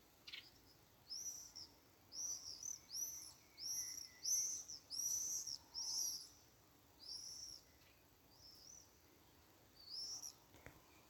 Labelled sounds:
Common Swift (Apus apus)
- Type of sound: call
- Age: adult
- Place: Stiens, Leeuwarden, Friesland, Netherlands
- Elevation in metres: 0
- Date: 2021-07-13 21:12
- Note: Samsung Galaxy A40